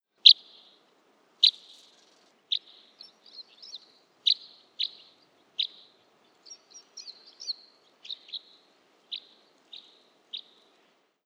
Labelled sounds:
Red Crossbill (Loxia curvirostra)
- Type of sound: flight call, song
- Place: Överrödå, Umeå, Västerbottens län, Sweden
- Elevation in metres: 280
- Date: 2022-01-21 09:00